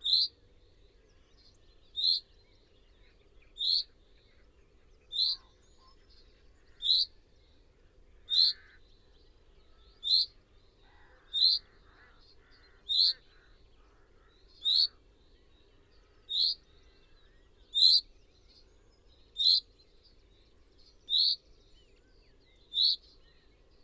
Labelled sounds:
Common Chaffinch (Fringilla coelebs)
- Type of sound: call